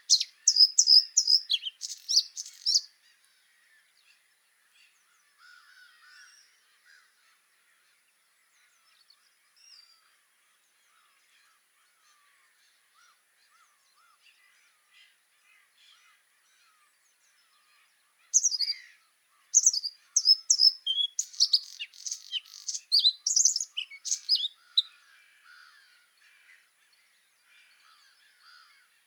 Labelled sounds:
Bluethroat (Luscinia svecica)
- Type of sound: song